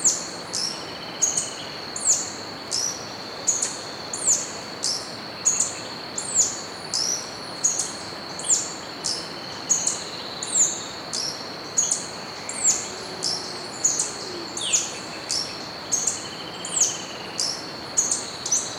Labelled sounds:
Lazuline Sabrewing (Campylopterus falcatus)
- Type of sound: song